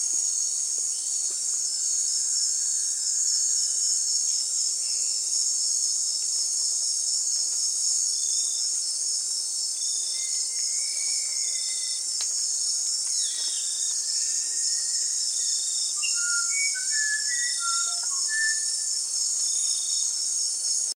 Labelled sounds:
Musician Wren (Cyphorhinus arada)
- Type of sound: song